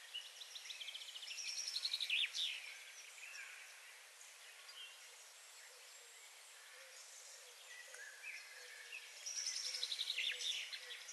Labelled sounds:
Greater Spotted Eagle (Clanga clanga)
- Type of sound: call